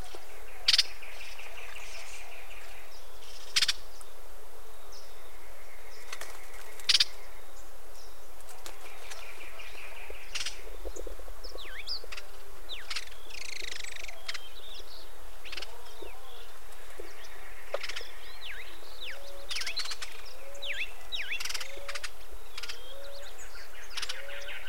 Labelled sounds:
Hooded Oriole (Icterus cucullatus)
- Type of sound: song